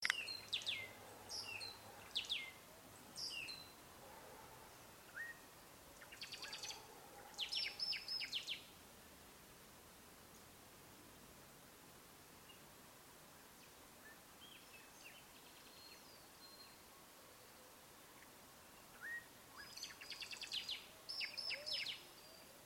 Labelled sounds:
Scrub Blackbird (Dives warczewiczi)
- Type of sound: call, song
- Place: Guayaquil, Guayas, Ecuador
- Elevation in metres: 30
- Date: 2016-07-12 07:30
- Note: Amplified through Audacity